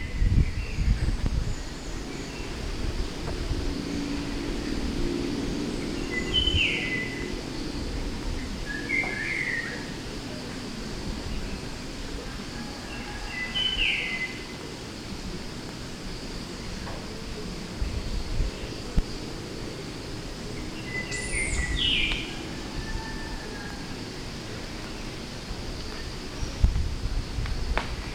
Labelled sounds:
Philippine Bulbul (Hypsipetes philippinus)
- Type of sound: call